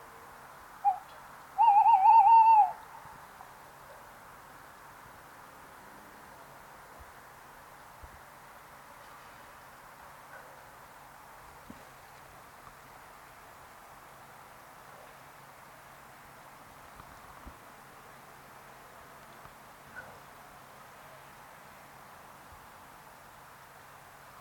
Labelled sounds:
Tawny Owl (Strix aluco)
- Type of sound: call, song
- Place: Bottmingen, Arlesheim, Basel-Landschaft, Switzerland
- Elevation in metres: 340
- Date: 2022-05-10 21:30